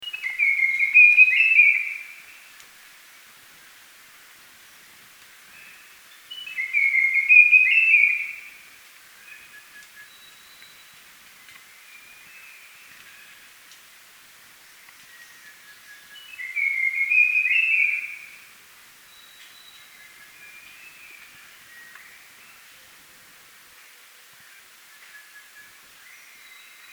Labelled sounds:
Dapple-throat (Arcanator orostruthus)
- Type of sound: song
- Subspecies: sanjei
- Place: Uswun Unga Scarp Fores Nat Forest Reserve, above Uluti, Udzungwa Mts., Tanzania
- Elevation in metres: 1600
- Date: 2017-10-04 07:10